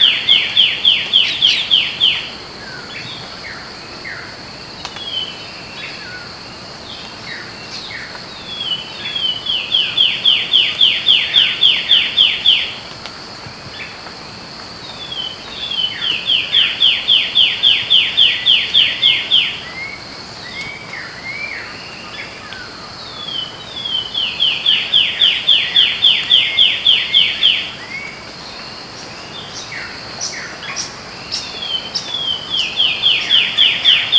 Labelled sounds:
Riverbank Warbler (Myiothlypis rivularis)
- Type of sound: song